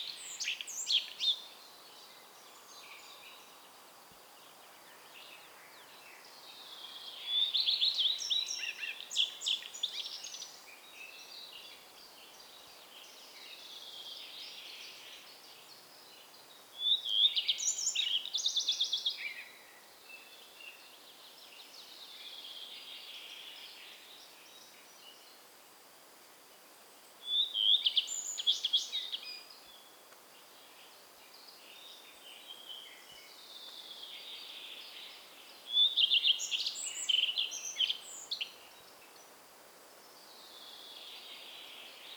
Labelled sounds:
Common Redstart (Phoenicurus phoenicurus)
- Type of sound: song